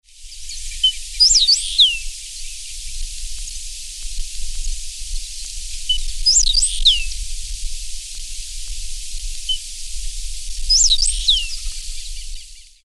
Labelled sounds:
Saffron-cowled Blackbird (Xanthopsar flavus)
- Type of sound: song
- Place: Bañados del Indio, Rocha, Uruguay
- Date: 2004-09-19